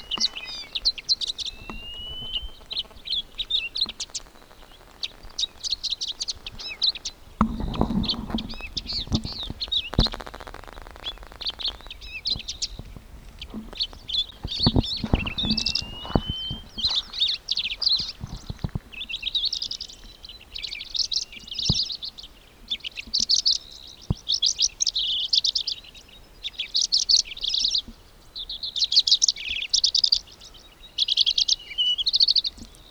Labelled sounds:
Melodious Lark (Mirafra cheniana)